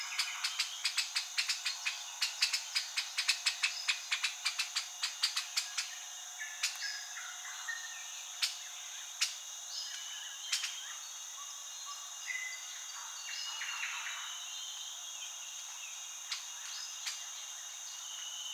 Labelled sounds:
Red-tailed Bristlebill (Bleda syndactylus)
- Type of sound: call
- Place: Makerere University Biological Field Station, Kyenjojo, Western Region, Uganda
- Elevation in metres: 1500
- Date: 2013-03-01 07:00
- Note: Same individual as XC136308